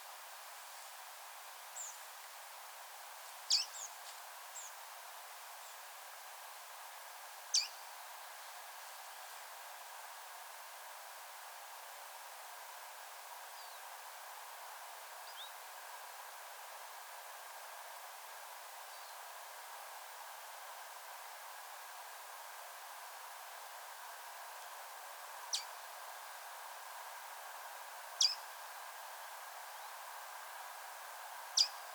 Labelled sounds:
Pallas's Leaf Warbler (Phylloscopus proregulus)
- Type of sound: call